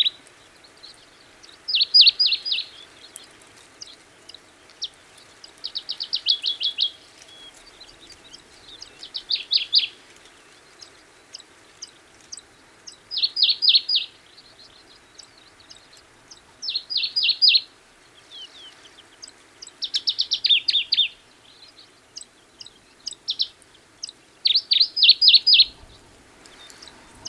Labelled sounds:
Dusky Warbler (Phylloscopus fuscatus)
- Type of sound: song